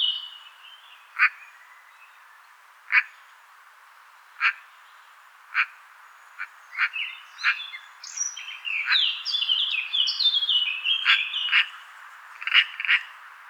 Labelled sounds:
European Roller (Coracias garrulus)
- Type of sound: call